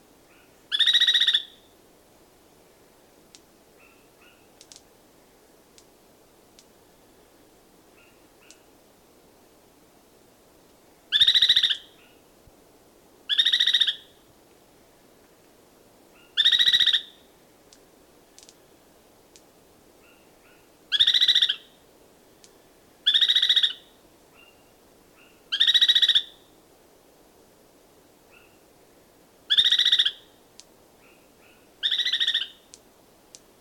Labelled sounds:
Rufous-headed Pygmy Tyrant (Pseudotriccus ruficeps)
- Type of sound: call